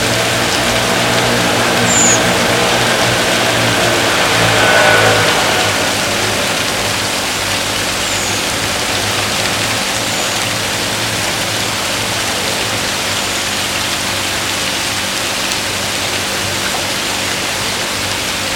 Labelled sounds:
Redwing (Turdus iliacus)
- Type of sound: flight call, nocturnal flight call
- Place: Prilly, Ouest lausannois, Vaud, Switzerland
- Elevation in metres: 460
- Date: 2019-10-20 21:40